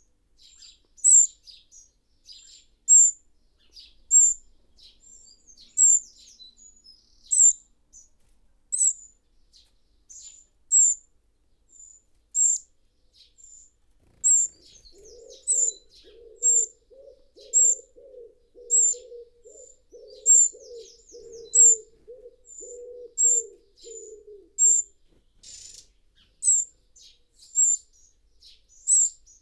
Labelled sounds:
Eurasian Wren (Troglodytes troglodytes)
- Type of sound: call